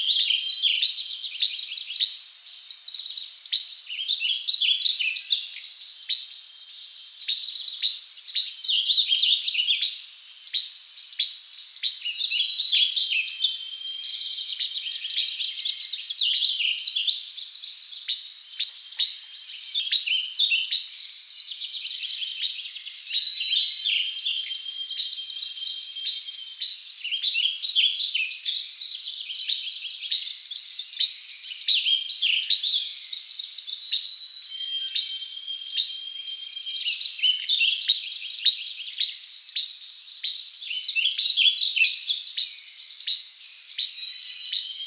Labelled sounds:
Least Flycatcher (Empidonax minimus)
- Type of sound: song